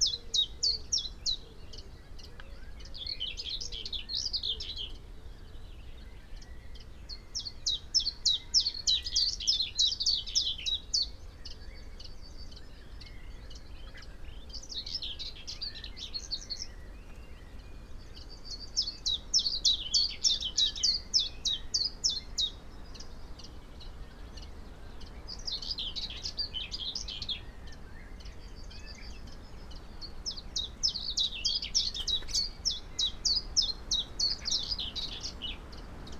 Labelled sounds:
Common Chiffchaff (Phylloscopus collybita)